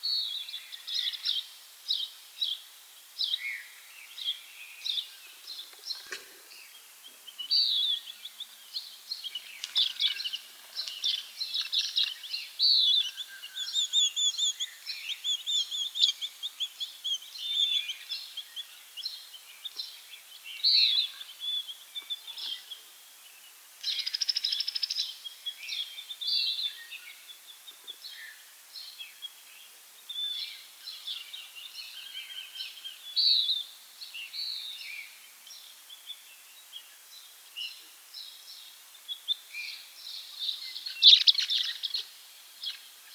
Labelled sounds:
Western Wood Pewee (Contopus sordidulus)